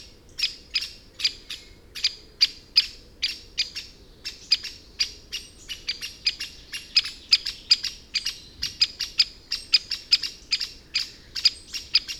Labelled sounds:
Great Spotted Woodpecker (Dendrocopos major)